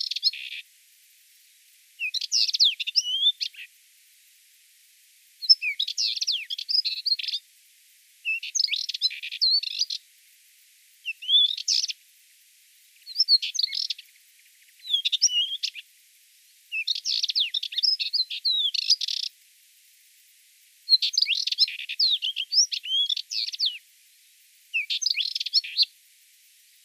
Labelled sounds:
Spectacled Warbler (Curruca conspicillata)
- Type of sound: song